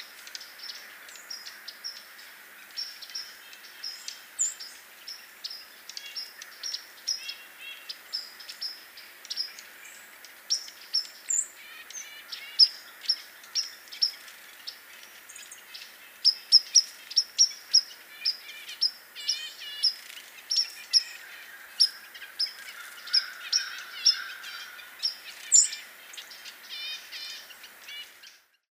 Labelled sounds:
White-throated Sparrow (Zonotrichia albicollis)